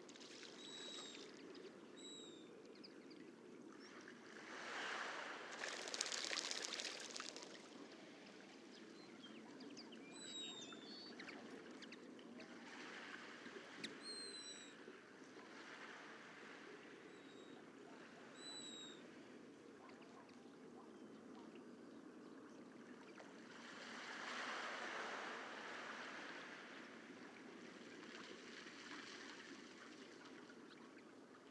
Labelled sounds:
Black Guillemot (Cepphus grylle)